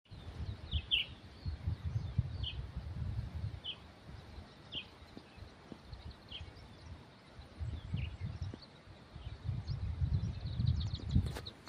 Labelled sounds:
Yellow-spotted Bush Sparrow (Gymnoris pyrgita)
- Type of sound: call
- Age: adult
- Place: Mandegee farm, oloitoktok, Kenya
- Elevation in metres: 1500
- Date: 2022-12-18 7:55